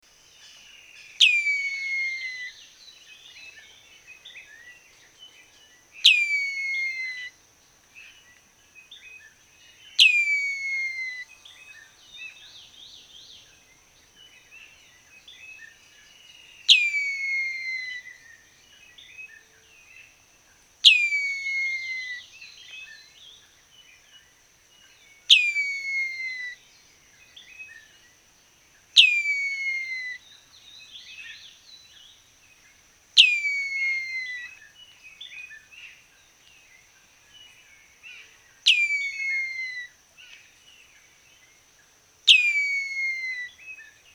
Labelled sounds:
Flammulated Flycatcher (Ramphotrigon flammulatum)
- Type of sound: call
- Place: Playa de Oro Road, Colima, Mexico
- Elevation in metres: 90
- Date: 2015-05-28 18:00